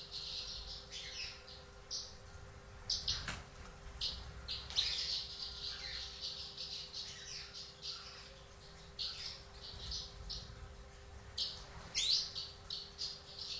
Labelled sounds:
Eurasian Crag Martin (Ptyonoprogne rupestris)